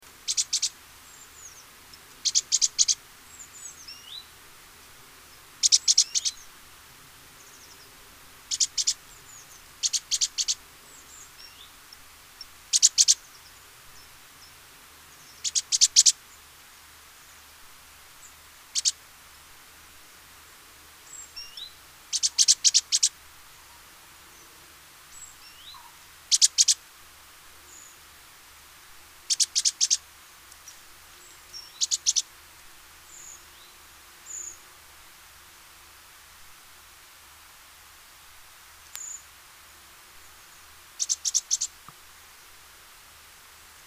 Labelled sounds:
Great Tit (Parus major)
- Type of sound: imitation, song
- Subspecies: major
- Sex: male
- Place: Konstancin-Jeziorna (near Parcela-Obory), Piaseczno County, Masovian Voivodeship, Poland
- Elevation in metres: 90
- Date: 2013-03-17 15:00
- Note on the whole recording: Antagonistic song using mimicry of Common Blackbird (Turdus merula), In this case directed to male in competition for roosting/nesting hole. Common Blackbird (Turdus merula) can be heard in the background, bird/male of Blackbird was wintering in this place